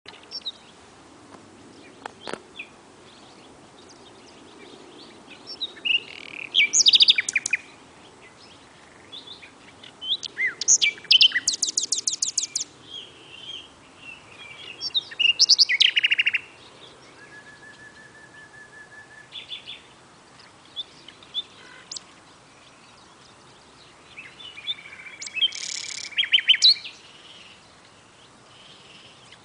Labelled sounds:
Common Nightingale (Luscinia megarhynchos)
- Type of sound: song
- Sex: male
- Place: Alicante, Spain
- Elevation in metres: 50
- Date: 2014-04-28 20:30